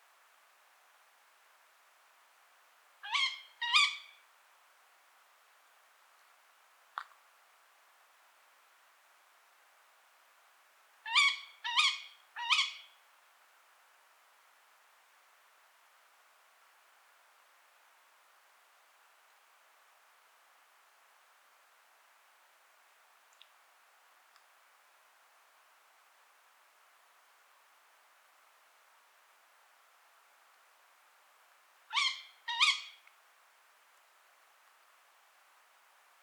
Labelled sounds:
Tawny Owl (Strix aluco)